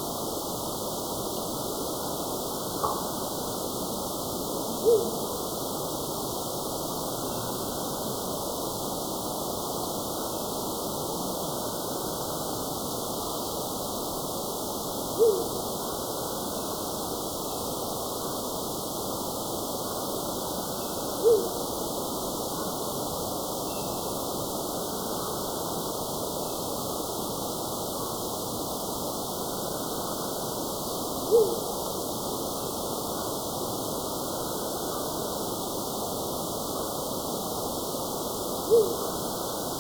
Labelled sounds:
African Wood Owl (Strix woodfordii)
- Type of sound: song